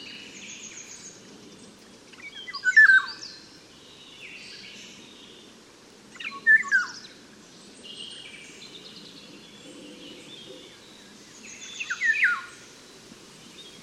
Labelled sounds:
Eurasian Golden Oriole (Oriolus oriolus)
- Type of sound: song